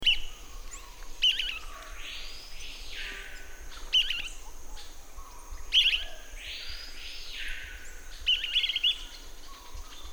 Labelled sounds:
Yellow-throated Flycatcher (Conopias parvus)
- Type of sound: song
- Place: Porto Velho, Rondônia, Brazil
- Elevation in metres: 100
- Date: 2015-08-17 09:30